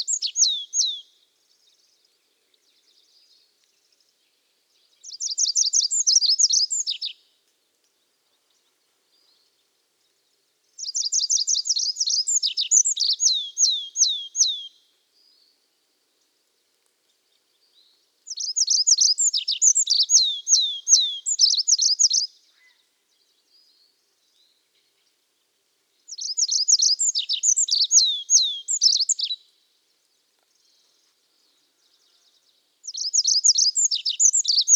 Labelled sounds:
Olive-backed Pipit (Anthus hodgsoni)
- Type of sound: song